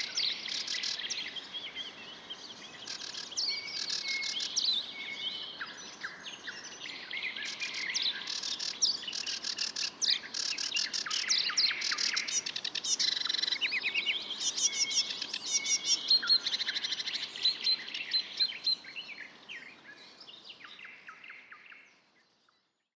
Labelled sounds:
Sedge Warbler (Acrocephalus schoenobaenus)
- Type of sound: song